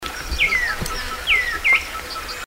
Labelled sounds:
African Emerald Cuckoo (Chrysococcyx cupreus)
- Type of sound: song
- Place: Lake Barombi Mbo, Cameroon
- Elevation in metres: 700
- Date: 2012-03-28
- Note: Singing from a distant tree behind the village